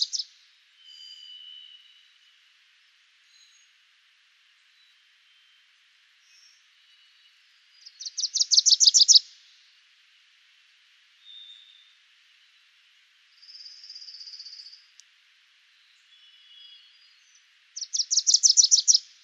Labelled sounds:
Wilson's Warbler (Cardellina pusilla)
- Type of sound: song